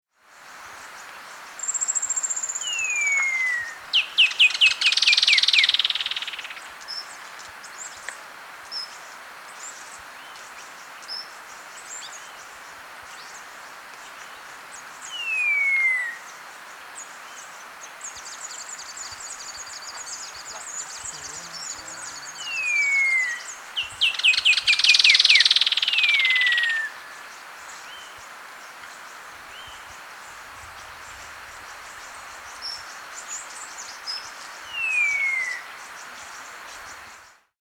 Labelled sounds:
Black-winged Saltator (Saltator atripennis)
- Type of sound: song
- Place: Juntas, Tolima, Colombia
- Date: 2010-01-04 08:10